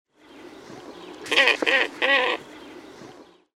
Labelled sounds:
Glossy Ibis (Plegadis falcinellus)
- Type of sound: call
- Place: Lake Awassa, Ethiopia
- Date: 2015-12-16 17:00